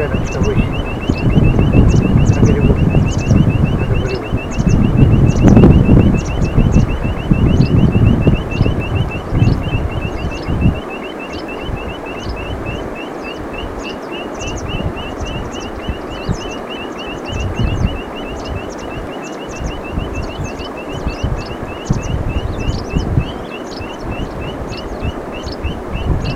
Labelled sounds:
Grey-tailed Tattler (Tringa brevipes)